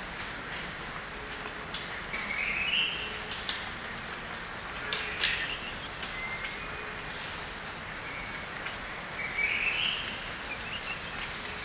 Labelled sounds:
Black-crested Bulbul (Rubigula flaviventris)
- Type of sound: song
- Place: Bardiya National Park, Bardiya, Lumbini Province, Nepal
- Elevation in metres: 170
- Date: 2023-02-26 16:00